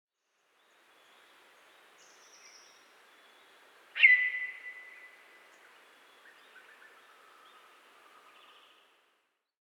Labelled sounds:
Grey Shrikethrush (Colluricincla harmonica)
- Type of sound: call
- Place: Mummel Gulf National Park, New South Wales, Australia
- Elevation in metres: 1200
- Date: 2020-06-25 08:30